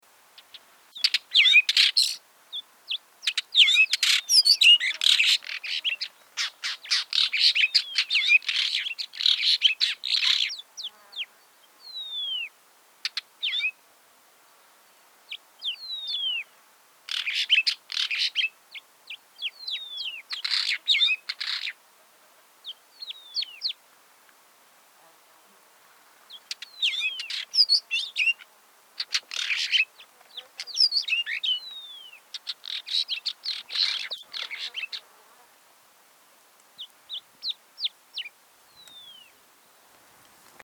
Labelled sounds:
Buff-streaked Chat (Campicoloides bifasciatus)
- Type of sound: song
- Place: nr Daggakraal, Pixley Ka Seme Local Municipality, Eastvaal District Council, Mpumalanga, South Africa
- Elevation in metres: 1800
- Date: 2019-11-04 08:45